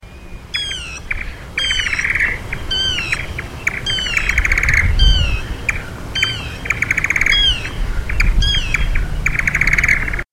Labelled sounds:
Yellow-wattled Lapwing (Vanellus malabaricus)
- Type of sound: call
- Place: Manipal, India
- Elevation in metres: 117
- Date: 2012-02-29 06:00